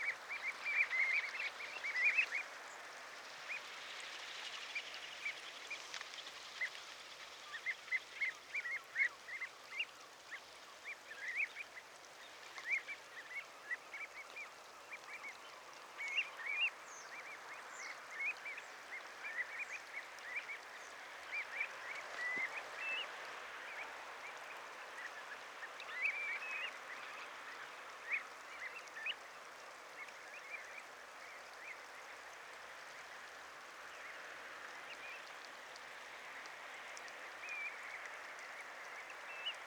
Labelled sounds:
Common Ringed Plover (Charadrius hiaticula)